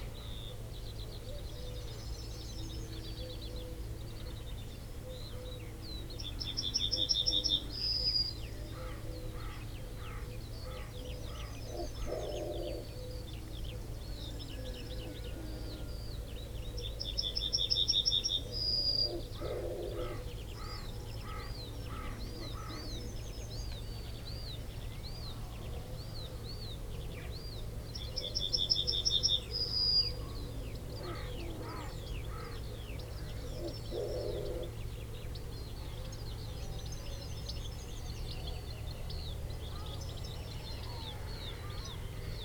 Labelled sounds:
Common Wood Pigeon (Columba palumbus)